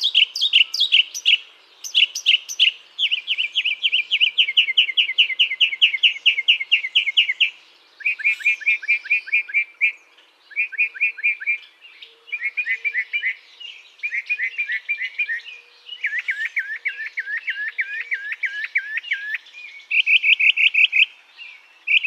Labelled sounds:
Northern Mockingbird (Mimus polyglottos)
- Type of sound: song